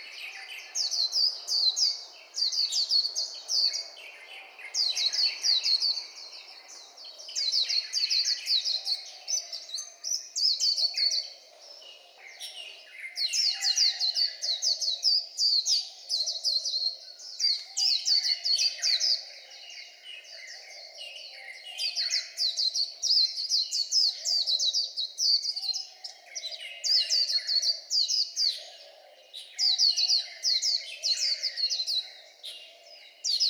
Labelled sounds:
Swinhoe's White-eye (Zosterops simplex)
- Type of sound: dawn song